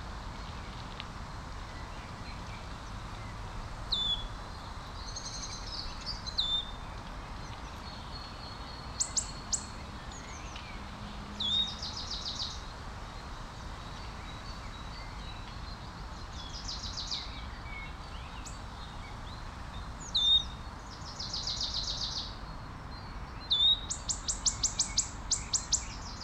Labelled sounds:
Wood Warbler (Phylloscopus sibilatrix)